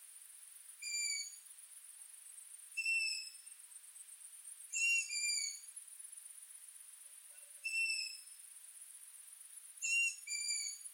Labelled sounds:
Long-eared Owl (Asio otus)
- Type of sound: begging call